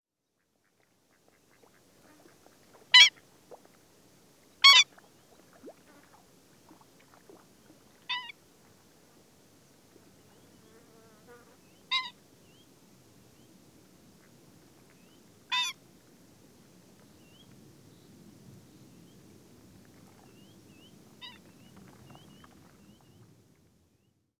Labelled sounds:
Black-winged Stilt (Himantopus himantopus)
- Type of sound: call, flight call
- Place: Jiuduansha Wetland National Nature Reserve, Shanghai, China
- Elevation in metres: 0
- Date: 2023-09-08 07:12